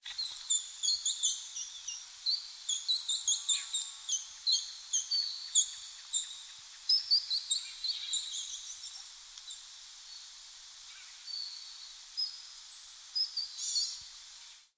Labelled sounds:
Amazilia Hummingbird (Amazilis amazilia)